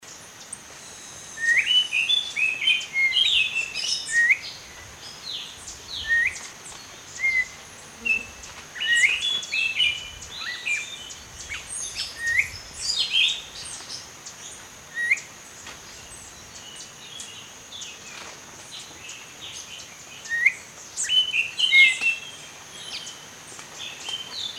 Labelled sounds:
Yellow-backed Oriole (Icterus chrysater)
- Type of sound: song
- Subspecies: giraudii
- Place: Magdalena: San Lorenzo ridge, Sierra Nevada de Santa Marta, Colombia
- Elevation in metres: 1450
- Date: 2007-02-23 15:30
- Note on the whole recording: Clearing in humid forest with coffee. Krabbe (2008) cut 3. Tape reference: B 440-450